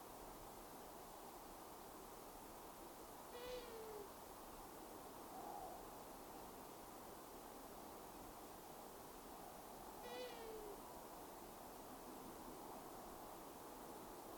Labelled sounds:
Long-eared Owl (Asio otus)
- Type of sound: call